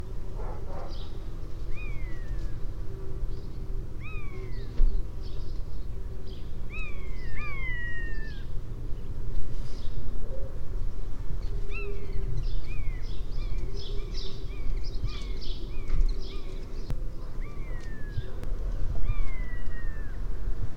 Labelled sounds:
Common Buzzard (Buteo buteo)
- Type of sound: call
- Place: Rosslare Harbour, Wexford, County Wexford, Ireland
- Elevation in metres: 20
- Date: 2022-06-07 14:00
- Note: Pair calling to each other with display flight observed